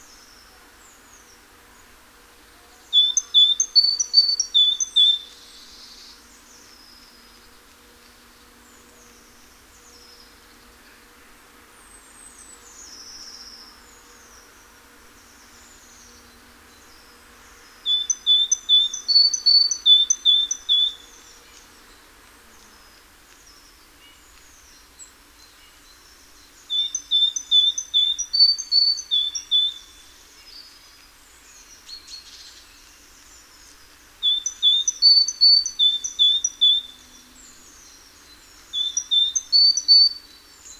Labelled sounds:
Great Tit (Parus major)
- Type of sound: song